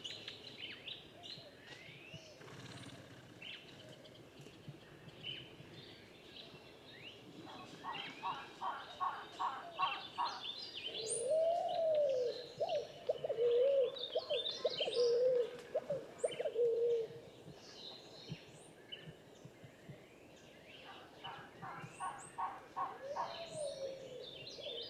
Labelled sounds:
Warbling Vireo (Vireo gilvus)
- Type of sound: song